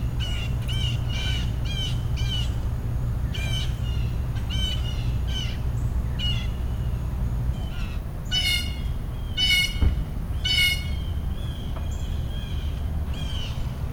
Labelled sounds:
Blue Jay (Cyanocitta cristata)
- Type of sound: song